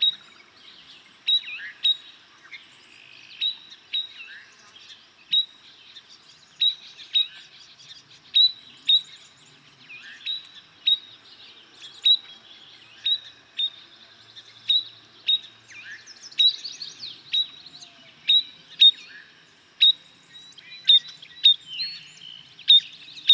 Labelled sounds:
Spotted Sandpiper (Actitis macularius)
- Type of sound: call